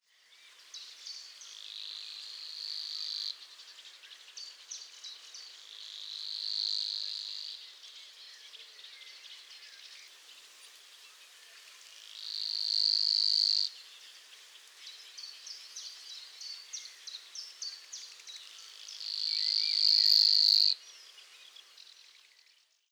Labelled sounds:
Savi's Warbler (Locustella luscinioides)
- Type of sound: song
- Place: Groede, Sluis, Zeeland, Netherlands
- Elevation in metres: 0
- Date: 2021-05-13 14:22